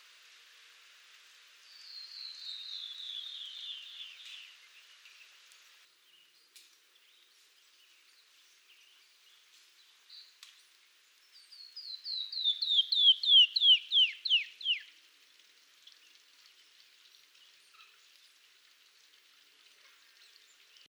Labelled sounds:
Canyon Wren (Catherpes mexicanus)
- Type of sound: song